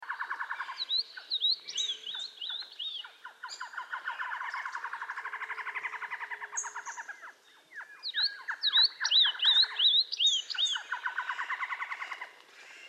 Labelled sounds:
Red-breasted Chat (Granatellus venustus)
- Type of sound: song
- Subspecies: venustus
- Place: Pichilingue Road, Sinaloa, Mexico
- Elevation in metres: 200
- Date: 2019-04-18 07:26
- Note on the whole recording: Individual no 2 recorded here, 1st recording of it, the second XC497409 and the third XC497410; another bird in the background; not seen; moves away over the course of the recording; interval altered at 3:38